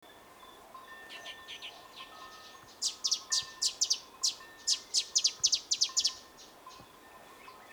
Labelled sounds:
Eastern Double-collared Sunbird (Cinnyris mediocris)
- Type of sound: call
- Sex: male
- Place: Lembus Forest, Elgeyo-Marakwet County, Kenya
- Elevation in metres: 2800
- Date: 2020-03-10 18:30
- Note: Calls at dusk